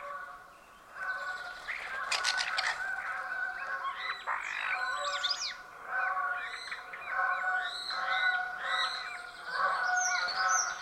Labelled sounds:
Common Starling (Sturnus vulgaris)
- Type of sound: song